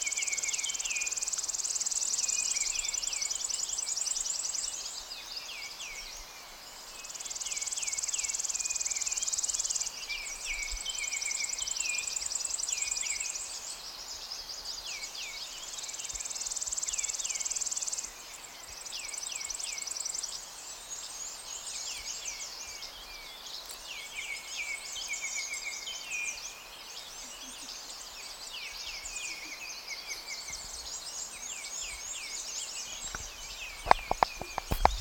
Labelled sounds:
Chipping Sparrow (Spizella passerina)
- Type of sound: song